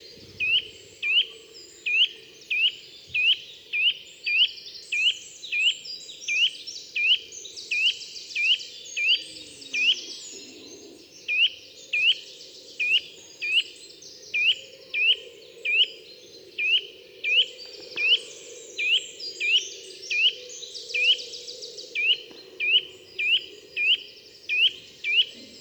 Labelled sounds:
Eurasian Nuthatch (Sitta europaea)
- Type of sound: song
- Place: Broxa Forest, North Yorkshire, England, United Kingdom
- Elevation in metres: 160
- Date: 2022-05-02 06:15